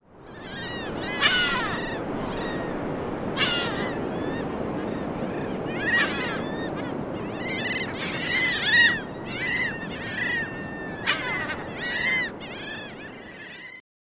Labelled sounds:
Kelp Gull (Larus dominicanus)
- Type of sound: call
- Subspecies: dominicanus
- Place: Playa Mantagua, Valparaíso, Chile
- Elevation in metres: 10
- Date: 2023-10-09 09:48
- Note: Calls from a single individual flying over the beach